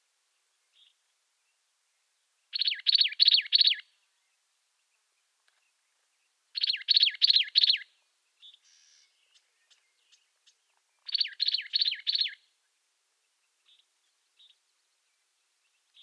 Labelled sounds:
Juniper Titmouse (Baeolophus ridgwayi)